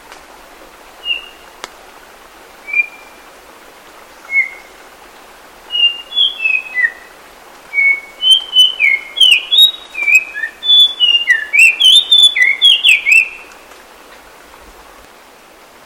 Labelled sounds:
White-browed Shortwing (Brachypteryx montana)
- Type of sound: song
- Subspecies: montana
- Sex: male
- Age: adult
- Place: Gunung Gede National Park, Java, Indonesia
- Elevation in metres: 1800
- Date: 2016-04-06 10:00